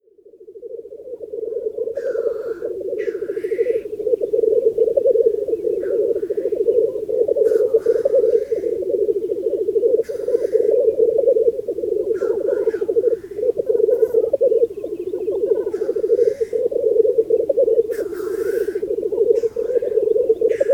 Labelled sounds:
Black Grouse (Lyrurus tetrix)
- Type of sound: song
- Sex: male
- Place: Tromsdalen, Verdal, Nord-Trøndelag, Norway
- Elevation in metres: 260
- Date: 2016-04-29 04:30
- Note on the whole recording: 16 lekking males